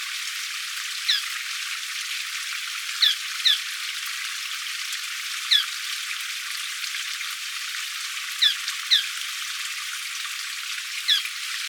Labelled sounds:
Tschudi's Tapaculo (Scytalopus acutirostris)
- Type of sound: song?